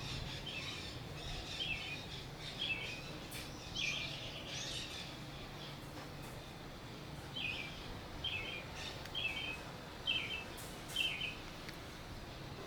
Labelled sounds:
Black-billed Thrush (Turdus ignobilis)
- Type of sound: song